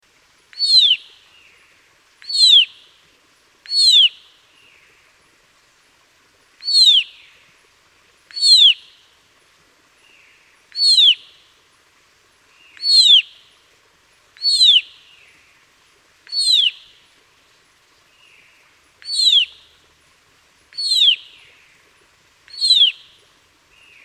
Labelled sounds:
Turquoise Jay (Cyanolyca turcosa)
- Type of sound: call
- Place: Bellavista, Pichincha, Ecuador
- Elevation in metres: 2200
- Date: 2010-07-02 12:30